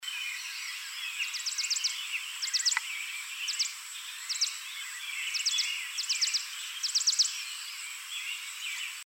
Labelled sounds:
Chipping Sparrow (Spizella passerina)
- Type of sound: song
- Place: Riviera Rd, backyard, United States
- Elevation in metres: 320
- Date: 2015-07-10